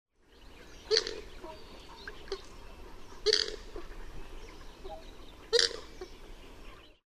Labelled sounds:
Australasian Swamphen (Porphyrio melanotus)
- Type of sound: call
- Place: Murray Valley National Park--Gulpa Creek Reed Beds, New South Wales, Australia
- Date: 2023-10-15 16:00